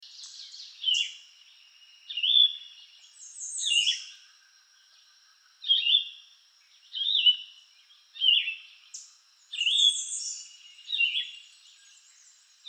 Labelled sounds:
Yellow-throated Vireo (Vireo flavifrons)
- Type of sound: song
- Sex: male
- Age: adult
- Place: McCormack Lake, Mark Twain NF, MO, United States
- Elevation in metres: 180
- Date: 2023-05-23 10:18